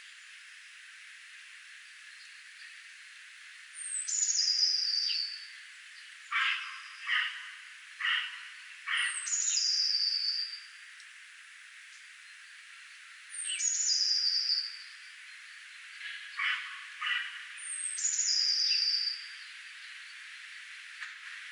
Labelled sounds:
Eurasian Blue Tit (Cyanistes caeruleus)
- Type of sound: song